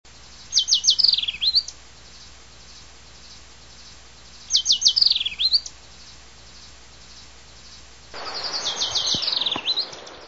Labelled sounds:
Adelaide's Warbler (Setophaga adelaidae)
- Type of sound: song
- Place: Guanico State Forest (Route 334), Puerto Rico
- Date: 2002-01-14
- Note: First song repeated once